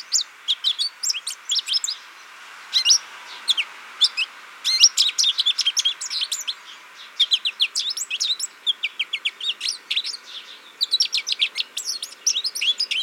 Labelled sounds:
American Goldfinch (Spinus tristis)
- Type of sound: song